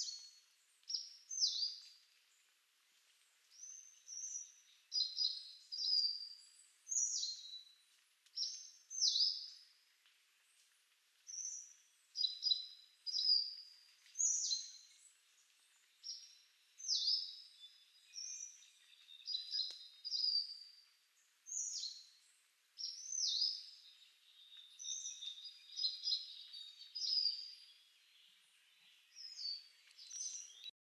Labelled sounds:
White-naped Brushfinch (Atlapetes albinucha)
- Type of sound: song